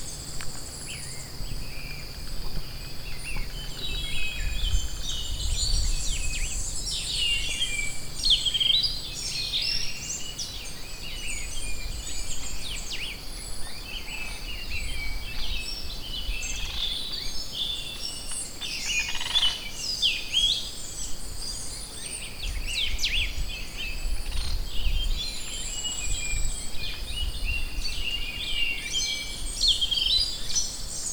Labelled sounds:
Slaty Elaenia (Elaenia strepera)
- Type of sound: song